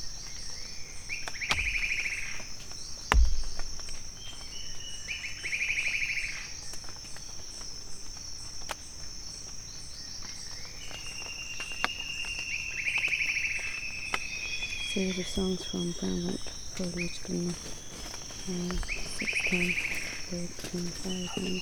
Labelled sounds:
Brown-rumped Foliage-gleaner (Automolus melanopezus)
- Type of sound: song